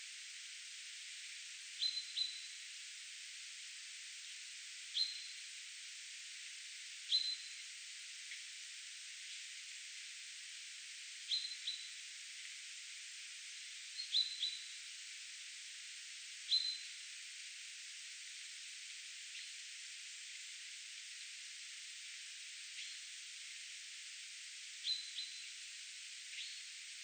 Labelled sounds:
Great Tit (Parus major)
- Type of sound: call